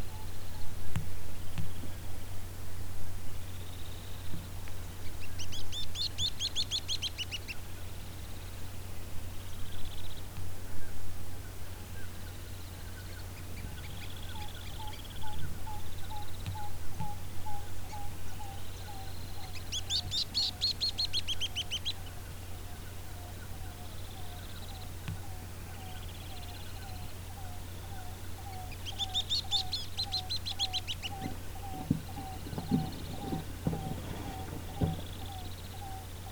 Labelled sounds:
Straight-billed Earthcreeper (Ochetorhynchus ruficaudus)
- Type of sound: dawn song